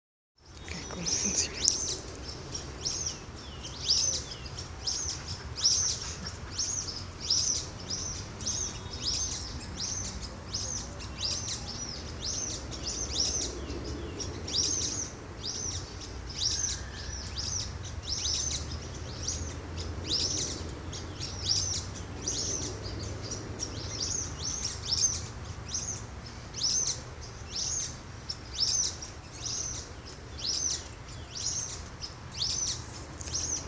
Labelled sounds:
Sulphur-bellied Flycatcher (Myiodynastes luteiventris)
- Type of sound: call
- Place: Parque Ecológico La Silla, Guadalupe, Nuevo León, Mexico
- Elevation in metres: 500
- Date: 2016-07-08 9:20